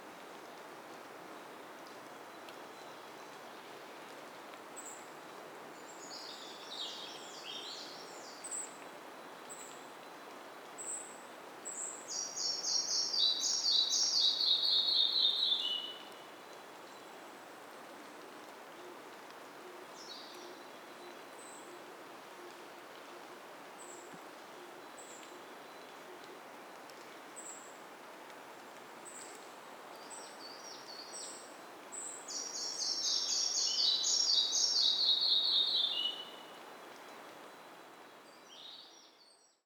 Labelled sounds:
Red-breasted Flycatcher (Ficedula parva)
- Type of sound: song